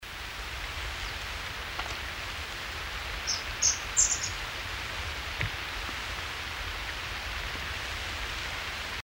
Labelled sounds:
Roraiman Flycatcher (Myiophobus roraimae)
- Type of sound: song
- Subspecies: rufipennis
- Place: Zamora-Chinchipe: above 'Cabañas Yankuam' 2 km S Las Orchideas, Nangaritza Valley, Ecuador
- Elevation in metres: 1600
- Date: 2008-02-11 09:30